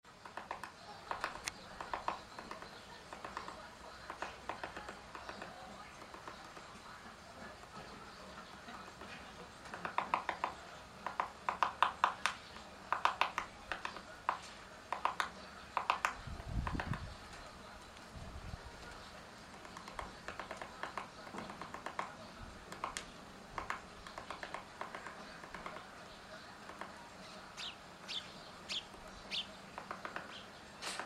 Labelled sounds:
Lesser Spotted Woodpecker (Dryobates minor)
- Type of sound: drumming
- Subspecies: minor
- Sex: male
- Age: adult
- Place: Toky, Pidvolochys'kyi district, Ternopil's'ka oblast, Ukraine
- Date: 2019-10-19 10:49